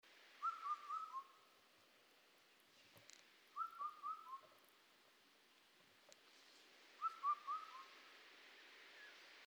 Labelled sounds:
Indian Cuckoo (Cuculus micropterus)
- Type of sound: song
- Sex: male
- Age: adult
- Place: Haiwan Forest Park, Fengxian, Shanghai, China
- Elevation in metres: 0
- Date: 2019-05-25 08:48